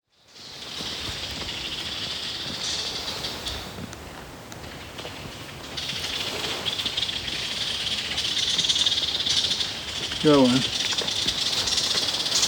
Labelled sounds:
Grey-barred Wren (Campylorhynchus megalopterus)
- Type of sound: call
- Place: El Punto, Nuevo Zoquiápam, Oaxaca, Mexico
- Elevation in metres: 2900
- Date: 2022-11-21 08:42